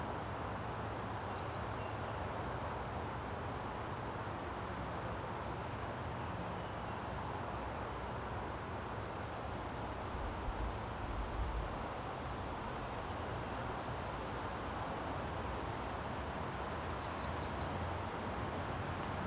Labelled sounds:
Blackburnian Warbler (Setophaga fusca)
- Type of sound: call, song
- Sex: male
- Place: 10 (near Shreveport), Bossier Parish, Louisiana, United States
- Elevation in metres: 50
- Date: 2013-05-05 09:30
- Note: Spring migrant. Asy Male foraging high (~50') in wild pecan near central opening. Dense, mature riparian. Point identified as within Bossier Parish?